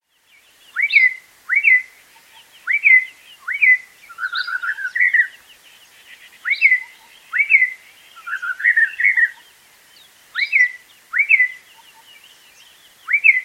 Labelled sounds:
Chorister Robin-Chat (Cossypha dichroa)
- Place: Ndlambe Local Municipality (near Bathurst), Western District, Eastern Cape, South Africa
- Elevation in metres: 140
- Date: 2022-09-10 07:23
- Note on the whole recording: Singing and imitating Southern Boubou and Black Cuckoo